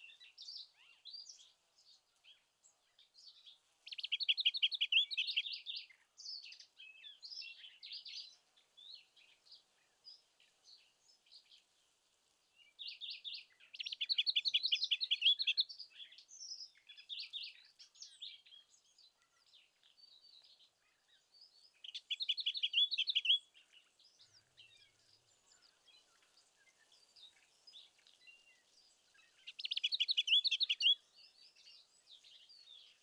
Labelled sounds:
Lesser Whitethroat (Curruca curruca)
- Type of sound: song